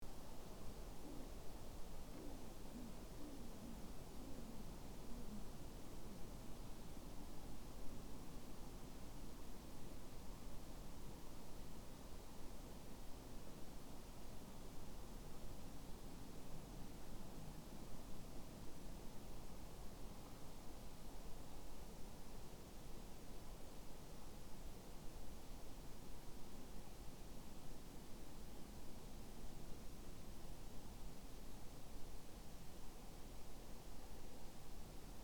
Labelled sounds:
Great Grey Owl (Strix nebulosa)
- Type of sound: song
- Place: Uppland, Sweden
- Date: 2024-03-18 21:58
- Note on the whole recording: An odd, growling call is heard 03:36, 03:56 and 04:35